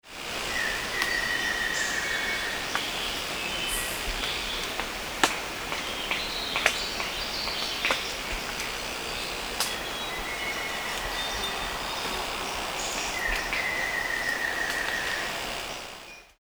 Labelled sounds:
Mayan Antthrush (Formicarius moniliger)
- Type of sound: song
- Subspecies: intermedius
- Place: Cusuco National Park, Honduras
- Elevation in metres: 1478
- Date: 2012-07-13 07:40